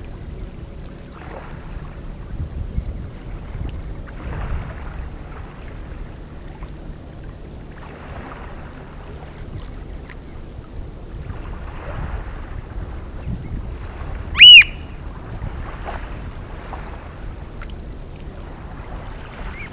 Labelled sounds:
Eurasian Oystercatcher (Haematopus ostralegus)
- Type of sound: call